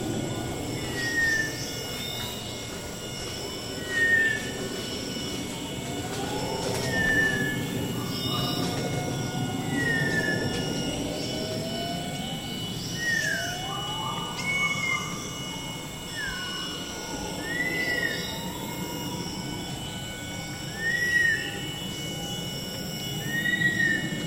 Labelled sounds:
Dark-throated Oriole (Oriolus xanthonotus)
- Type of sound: call
- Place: Panti Bird Sanctuary, Johor, Malaysia
- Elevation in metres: 30
- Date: 2014-07-20 09:30